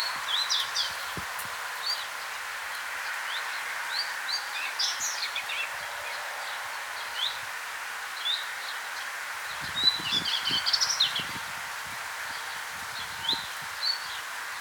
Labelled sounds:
Common Redstart (Phoenicurus phoenicurus)
- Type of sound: song
- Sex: male
- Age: juvenile
- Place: Zawada, powiat opolski, woj. opolskie, Poland
- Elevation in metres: 160
- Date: 2023-08-01 06:21
- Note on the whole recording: Juvenile male singing in the same location as on July 7th and July 17th